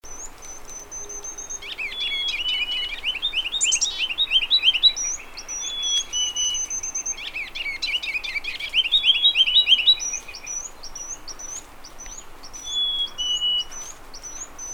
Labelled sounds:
Ruby-crowned Kinglet (Corthylio calendula)
- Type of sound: song
- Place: North Saskatchewan River east bank, Saskatoon, SK, Canada
- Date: 2013-05-08 12:15
- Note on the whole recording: very good recording Recorded on a Marantz PMD661 recorder using a Sennheiser ME66 microphone